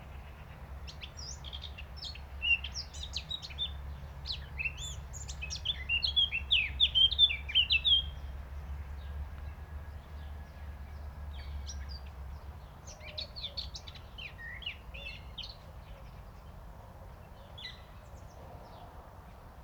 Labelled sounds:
Eurasian Blackcap (Sylvia atricapilla)
- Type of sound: song